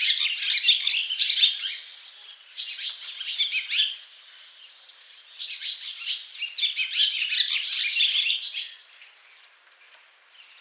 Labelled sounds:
Barn Swallow (Hirundo rustica)
- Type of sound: song